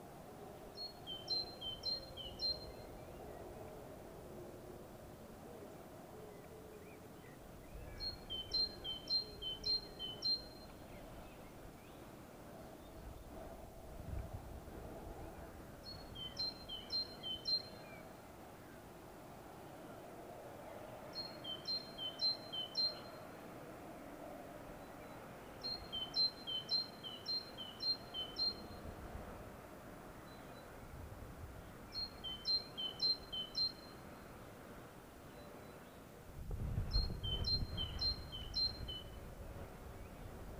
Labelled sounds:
Great Tit (Parus major)
- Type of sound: call
- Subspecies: major
- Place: IJsselstein, IJsselstein, Utrecht, Netherlands
- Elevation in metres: 0
- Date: 2020-05-22 06:00